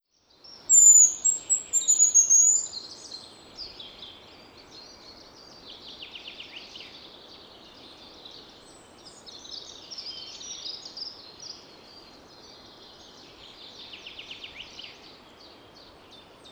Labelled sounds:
Hazel Grouse (Tetrastes bonasia)
- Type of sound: song
- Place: Kolochava, Mizhhirs'kyi district, Zakarpattia Oblast, Ukraine
- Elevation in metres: 1300
- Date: 2023-05-11 06:05
- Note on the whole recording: High-pass filtered. ls12 + esm aom5024